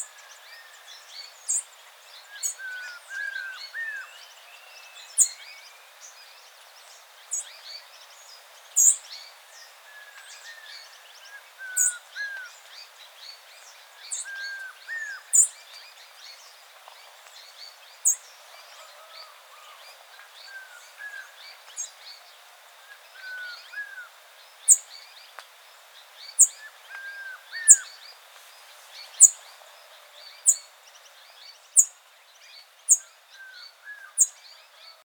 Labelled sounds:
Pale-headed Brushfinch (Atlapetes pallidiceps)
- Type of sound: call